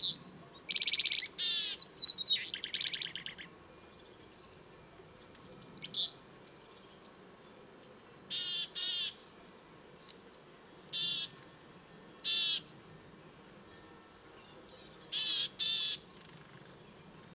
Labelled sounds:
Willow Tit (Poecile montanus)